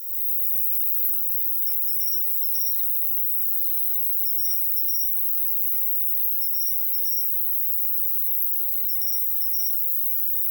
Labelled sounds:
Ruspolia lineosa
- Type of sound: calling song